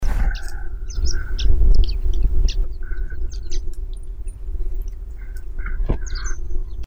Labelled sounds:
Blyth's Pipit (Anthus godlewskii)
- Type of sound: call
- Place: Villamil, Spain
- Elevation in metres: 20
- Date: 2017-10-27 11:30